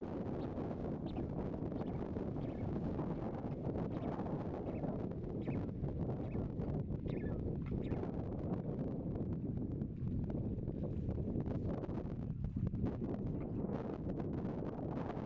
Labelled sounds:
Falkland Steamer Duck (Tachyeres brachypterus)
- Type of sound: call
- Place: West Point Island, Falkland Islands, Antarctica
- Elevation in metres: 0
- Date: 2019-02-15 11:30
- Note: 10 meters away for a pair, swimming in ocean close to shore